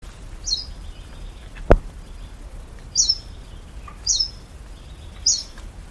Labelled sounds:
Hume's Leaf Warbler (Phylloscopus humei)
- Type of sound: call
- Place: Hong Kong, China
- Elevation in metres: 200
- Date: 2021-01-30 11:30